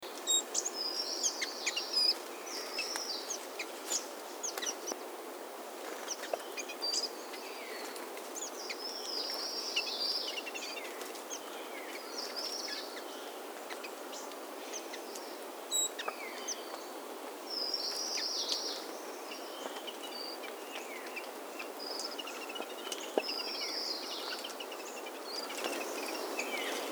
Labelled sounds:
Brown-throated Fulvetta (Fulvetta ludlowi)
- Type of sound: call, song
- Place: Mishmi Hills nr Muyudia Pass, Arunachal Pradesh, India
- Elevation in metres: 2600
- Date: 2013-04-08 08:17
- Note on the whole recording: This cut has been shortened in places to remove unwanted background noise